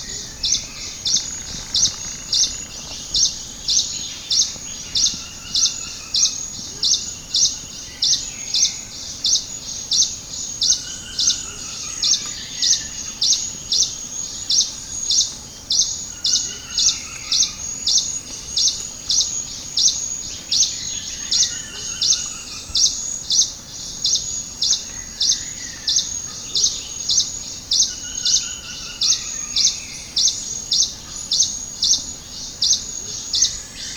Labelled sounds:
Long-billed Hermit (Phaethornis longirostris)
- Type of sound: song